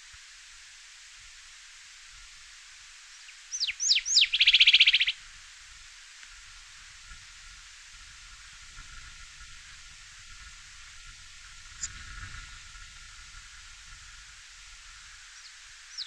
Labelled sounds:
Canyon Towhee (Melozone fusca)
- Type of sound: song